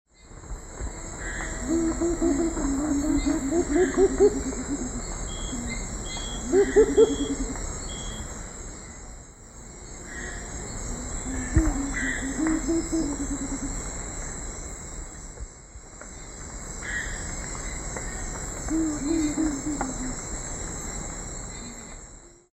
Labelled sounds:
Rufous Motmot (Baryphthengus martii)
- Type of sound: duet
- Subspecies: semirufus
- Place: Esmeraldas: Playa de Oro, village and vicinity, Río Santiago, Ecuador
- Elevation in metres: 60
- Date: 1997-06-12